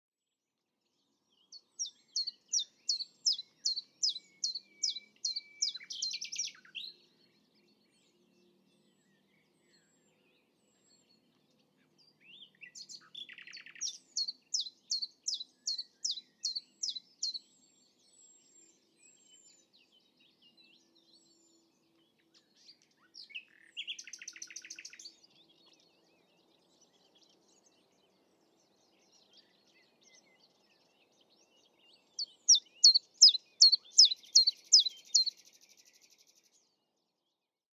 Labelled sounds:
Common Chiffchaff (Phylloscopus collybita)
- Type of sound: song
- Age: adult
- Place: Arrondissement de Parthenay (near Saurais), Deux-Sèvres, Nouvelle-Aquitaine, France
- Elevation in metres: 190
- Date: 2024-04-11 08:03